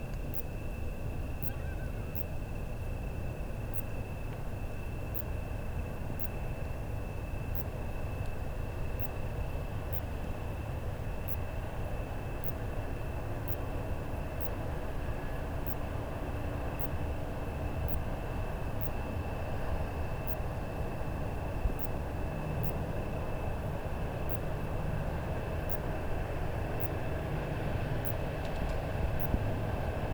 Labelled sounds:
Mediterranean Katydid (Phaneroptera nana)
- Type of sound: calling song
- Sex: male
- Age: adult
- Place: Spijk, Zevenaar, Gelderland, Netherlands
- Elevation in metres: 10
- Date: 2023-09-17 22:11
- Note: Singing from Rubus caesius